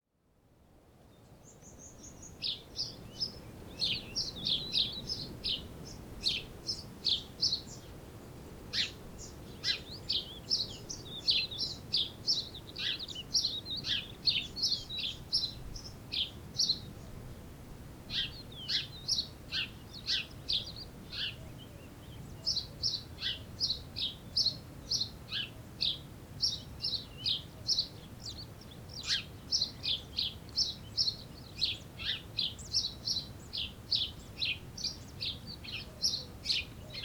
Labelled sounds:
House Sparrow (Passer domesticus)
- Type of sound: call
- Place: Luz de Tavira, Tavira, Faro, Portugal
- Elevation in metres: 0
- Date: 2022-02-11 11:44
- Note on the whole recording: Starting from 01:05 "Sturnus unicolor" Recorder: Zoom H1n Windscreen: Zoom WSU-1 Editing: Audacity (High-pass filter 250Hz/6dB, sound normalized to -3dB)